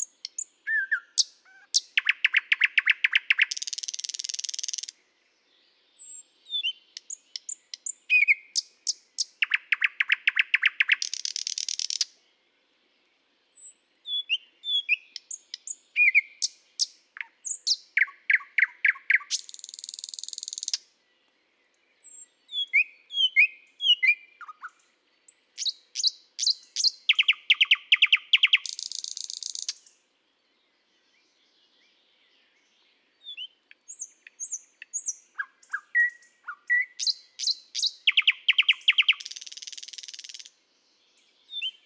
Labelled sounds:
Thrush Nightingale (Luscinia luscinia)
- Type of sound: song